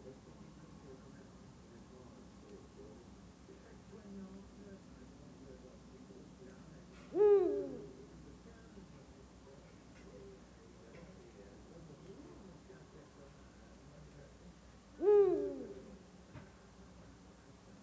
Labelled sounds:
Eurasian Eagle-Owl (Bubo bubo)
- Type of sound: song